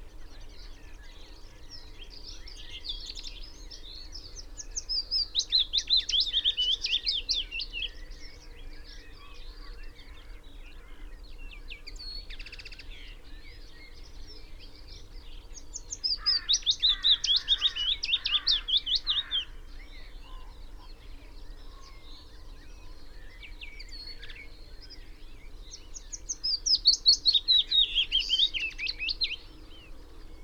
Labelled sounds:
Willow Warbler (Phylloscopus trochilus)
- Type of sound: song